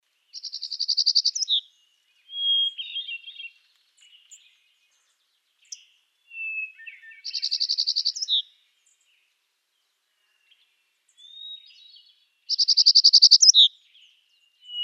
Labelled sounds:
Yellow-eyed Junco (Junco phaeonotus)
- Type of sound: song
- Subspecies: palliatus
- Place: Arcadia Campground, Pinalenos, Graham County, Arizona, United States
- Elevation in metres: 2000
- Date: 2015-06-02 19:02
- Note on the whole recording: singing from 4-5m up; Individual No 2 recorded at this location on this date